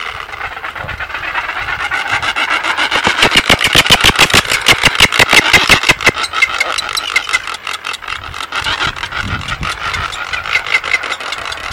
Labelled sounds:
Red-footed Booby (Sula sula)
- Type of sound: call